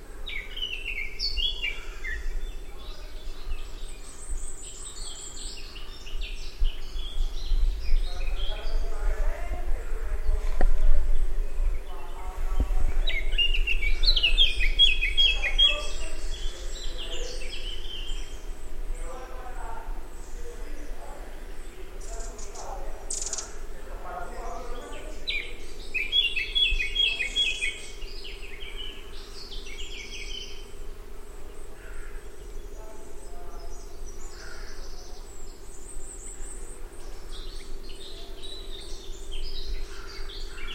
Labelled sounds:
Eurasian Blackcap (Sylvia atricapilla)
- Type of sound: song